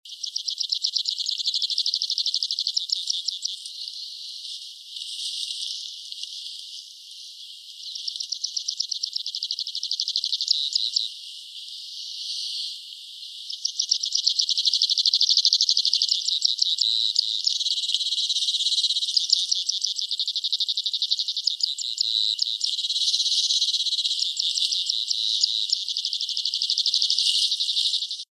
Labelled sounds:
Pechora Pipit (Anthus gustavi)
- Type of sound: song
- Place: Komandorski Islands, Russian Federation
- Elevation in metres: 6
- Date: 1997-06-11
- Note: Komandorski Islands near Vitus Berings grave